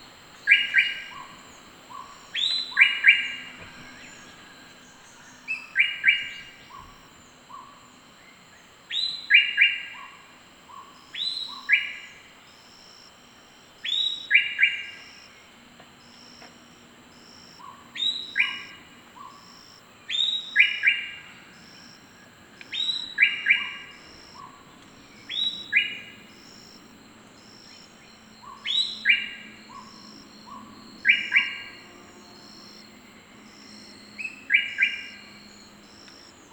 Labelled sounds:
Greater Racket-tailed Drongo (Dicrurus paradiseus)
- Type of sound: song